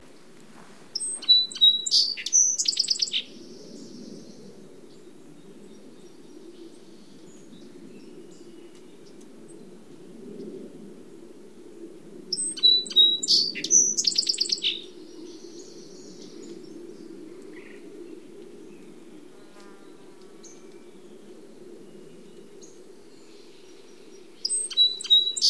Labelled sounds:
Song Sparrow (Melospiza melodia)
- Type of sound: song
- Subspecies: fallax
- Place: Bill Williams River NWR, Arizona, United States
- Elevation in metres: 150
- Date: 2013-03-22 08:20
- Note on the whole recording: Singing from dense riparian vegetation. Other males singing in the background